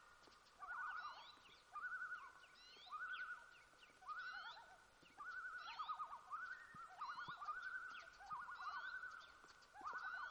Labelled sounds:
Common Loon (Gavia immer)
- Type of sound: call